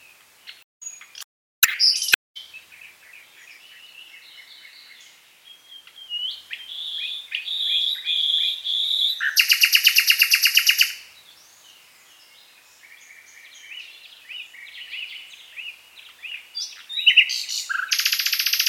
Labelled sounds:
Common Nightingale (Luscinia megarhynchos)
- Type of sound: song